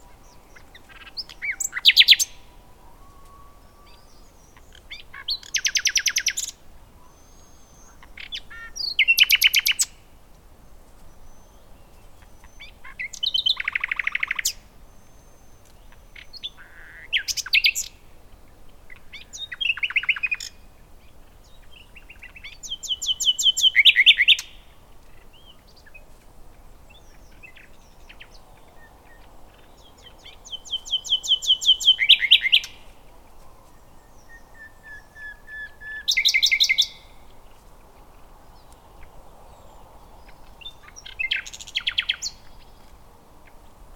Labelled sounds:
Common Nightingale (Luscinia megarhynchos)
- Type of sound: song